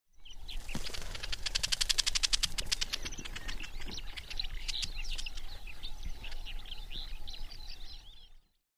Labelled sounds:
Fox's Weaver (Ploceus spekeoides)
- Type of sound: call
- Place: Pian Upe National Park, Uganda
- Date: 2022-06-14 07:30